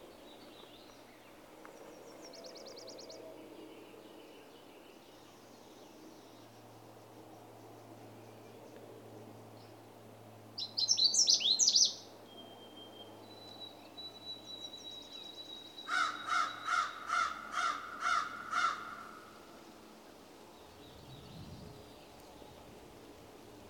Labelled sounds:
Canada Warbler (Cardellina canadensis)